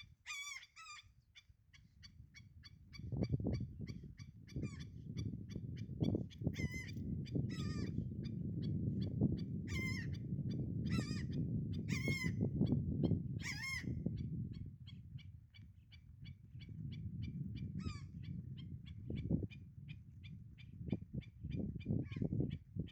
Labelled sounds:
Large-billed Tern (Phaetusa simplex)
- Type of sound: flight call
- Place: Finca Bayano (La Jagua Marsh), Panama
- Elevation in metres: 0
- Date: 2017-08-20 08:30